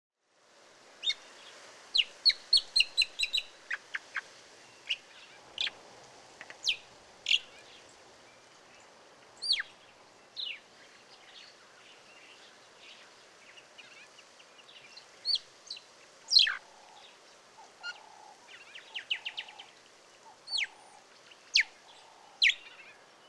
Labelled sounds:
Kalahari Scrub Robin (Cercotrichas paena)
- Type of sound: song
- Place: Bushberg Guestfarm, Namibia
- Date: 2016-11-13 6:00